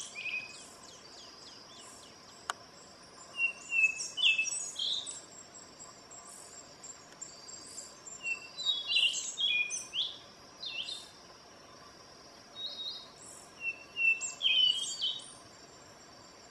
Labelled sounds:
Rufous-brown Solitaire (Cichlopsis leucogenys)
- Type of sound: song